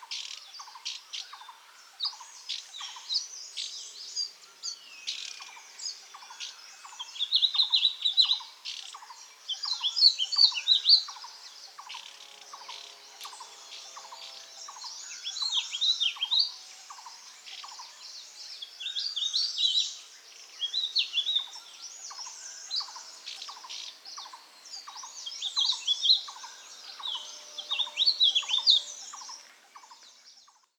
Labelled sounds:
Whistler's Warbler (Phylloscopus whistleri)
- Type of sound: song